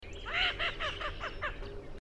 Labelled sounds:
Blue-winged Teal (Spatula discors)
- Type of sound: call
- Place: Lake Cormorant, DeSoto County, Mississippi, United States
- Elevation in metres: 60
- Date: 2016-03-29 08:00
- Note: Foraging in flooded grassy area with a number of shorebirds